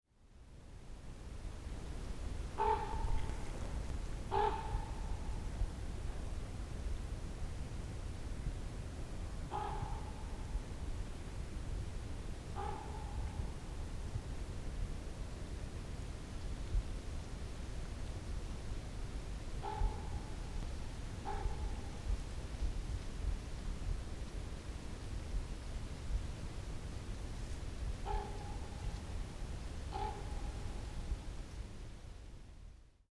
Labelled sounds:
Northern Raven (Corvus corax)
- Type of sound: flight call
- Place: Naturpark Stromberg-Heuchelberg, Baden-Württemberg, Germany
- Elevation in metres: 400
- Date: 2015-11-06
- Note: Low flight over mixed forest. Afternoon